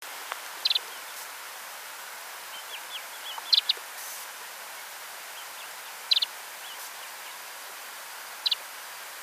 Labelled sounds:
Alpine Accentor (Prunella collaris)
- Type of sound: call
- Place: Stepantsminda (Kazbegi), Caucasius Mountains, Georgia
- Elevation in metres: 2600
- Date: 2013-05-07 09:30